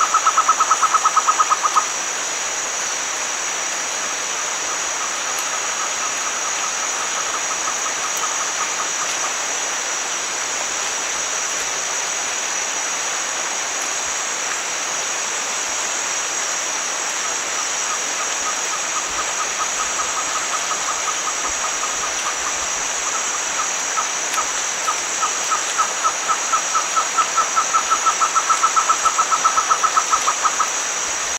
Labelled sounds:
Baird's Trogon (Trogon bairdii)
- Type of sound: song